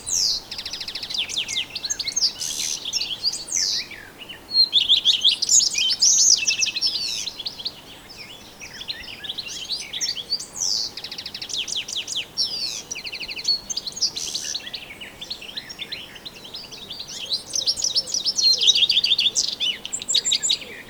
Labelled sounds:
Common Redstart (Phoenicurus phoenicurus)
- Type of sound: song
- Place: Hov, Uppsala, Uppsala län, Sweden
- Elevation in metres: 30
- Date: 2021-05-30 06:27